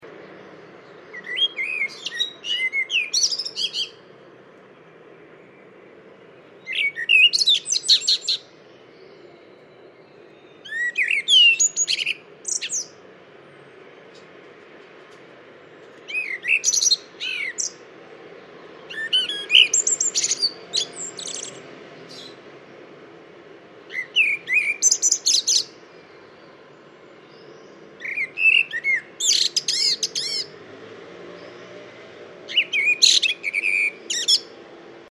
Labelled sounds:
Common Blackbird (Turdus merula)
- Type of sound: song
- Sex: male
- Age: adult
- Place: Genoa (near Genova), Città Metropolitana di Genova, Liguria, Italy
- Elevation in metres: 140
- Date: 2021-03-07 18:30